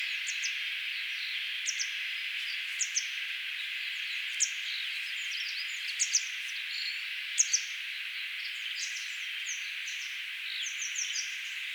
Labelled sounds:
Grey Wagtail (Motacilla cinerea)
- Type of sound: call
- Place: Baikal Ringing Station, Tankhoy, Irkutsk, Russian Federation
- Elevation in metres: 440
- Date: 2018-05-28